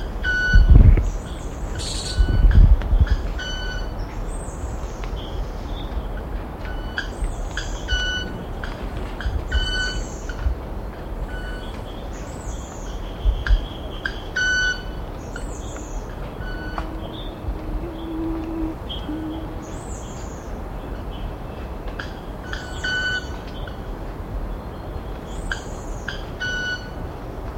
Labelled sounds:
Club-winged Manakin (Machaeropterus deliciosus)